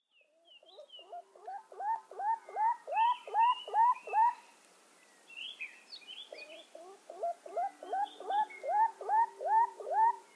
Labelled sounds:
Fiery-necked Nightjar (Caprimulgus pectoralis)
- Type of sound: Cattle, call, song
- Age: adult
- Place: City of Matlosana (near Klerksdorp), Southern DC, North West, South Africa
- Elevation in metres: 1400
- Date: 2021-06-19 06:30